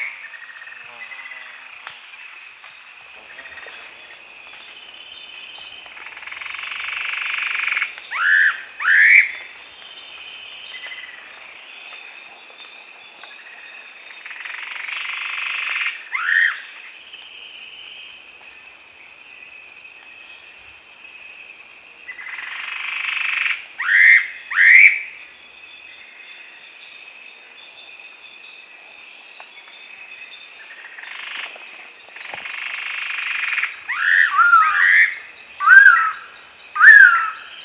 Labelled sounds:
Cryptic Treehunter (Cichlocolaptes mazarbarnetti)
- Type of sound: dawn song